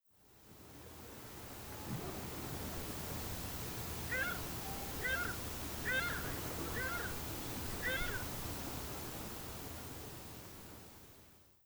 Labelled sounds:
Mediterranean Gull (Ichthyaetus melanocephalus)
- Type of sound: call
- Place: Foce del Salinello, TE, Italy
- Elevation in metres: 0
- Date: 2021-02-24 14:00
- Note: Seaside, very distant